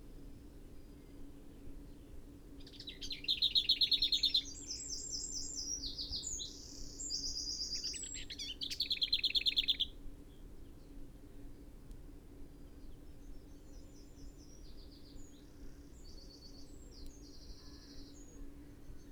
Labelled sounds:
Lesser Whitethroat (Curruca curruca)
- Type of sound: song
- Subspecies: curruca
- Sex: male
- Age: adult
- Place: Ryedale District (near Helperthorpe), North Yorkshire, England, United Kingdom
- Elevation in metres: 90
- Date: 2022-05-28 06:33